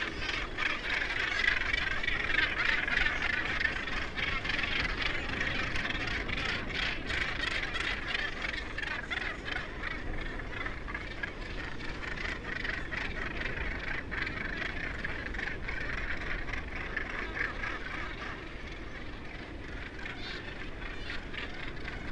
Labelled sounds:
Northern Gannet (Morus bassanus)